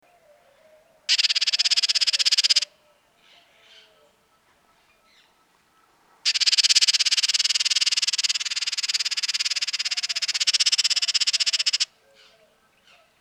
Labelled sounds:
Streak-backed Oriole (Icterus pustulatus)
- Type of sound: call
- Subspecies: pustulatus
- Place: KM 70 on highway SE of Oaxaca, Oaxaca, Mexico
- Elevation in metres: 1400
- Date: 2013-04-04 08:00
- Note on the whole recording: calls in response to a nearby Ferruginous Pygmy-Owl from a young male bird in fairly open thornscrub in a sandy draw surrounded by barren rocky terrain